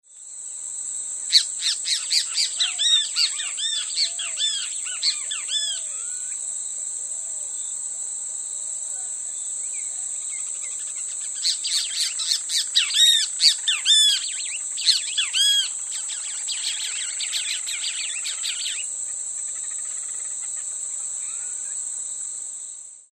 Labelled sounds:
Great Kiskadee (Pitangus sulphuratus)
- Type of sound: song
- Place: Reserva Natural Cauquitá, Colombia
- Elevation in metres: 1100
- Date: 2019-02-14 17:30